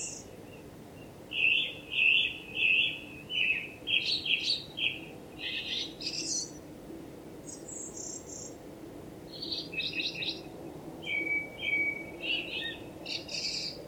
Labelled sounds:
Song Thrush (Turdus philomelos)
- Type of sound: song